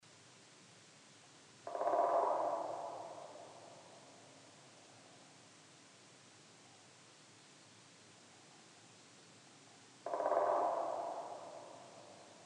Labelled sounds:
Great Spotted Woodpecker (Dendrocopos major)
- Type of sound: drumming
- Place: Sweden Ettingsand, Östervåla area, Uppland, Sweden
- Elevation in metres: 60
- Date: 2013-03-31 07:45